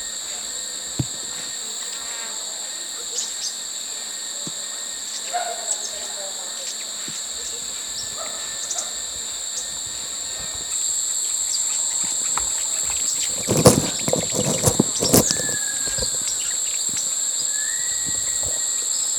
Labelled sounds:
Purple-throated Sunbird (Leptocoma sperata)
- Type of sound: call